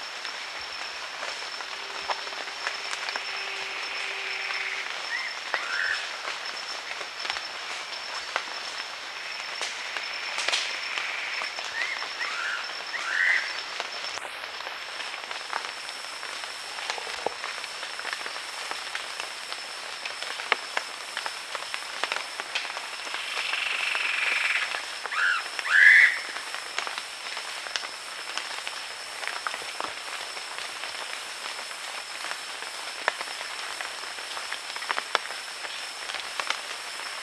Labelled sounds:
Cryptic Treehunter (Cichlocolaptes mazarbarnetti)